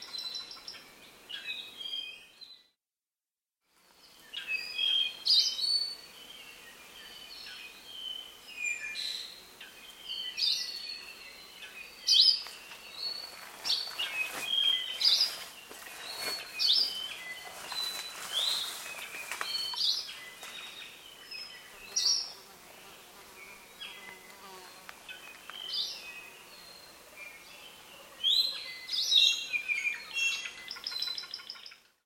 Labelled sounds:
Hawaii Creeper (Loxops mana)
- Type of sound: call